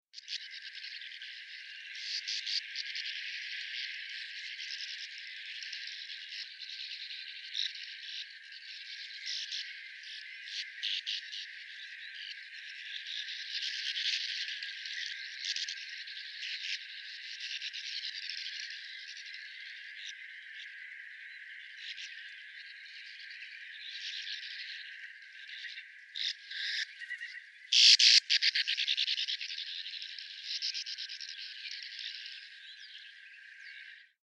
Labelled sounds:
Sand Martin (Riparia riparia)
- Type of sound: call
- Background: (Achtergrond: Kokmeeuw)
- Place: Verrebroek, Oost-Vlaanderen, Belgium
- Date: 2008-05-03 12:10